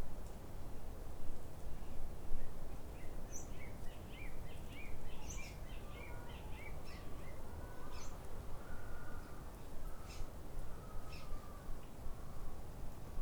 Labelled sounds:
Chatham Snipe (Coenocorypha pusilla)